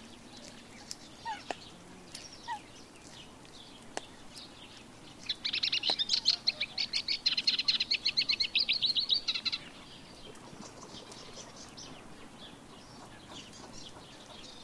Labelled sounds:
Moustached Warbler (Acrocephalus melanopogon)
- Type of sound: song